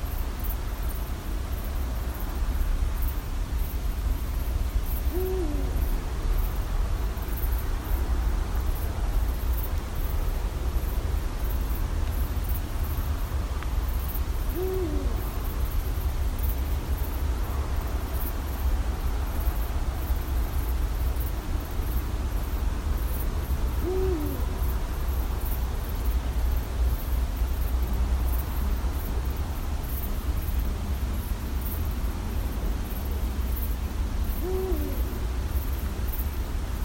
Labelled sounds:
Eurasian Eagle-Owl (Bubo bubo)
- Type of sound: call